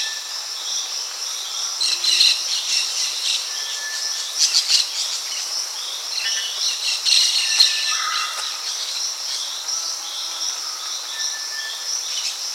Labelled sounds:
Tui Parakeet (Brotogeris sanctithomae)
- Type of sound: call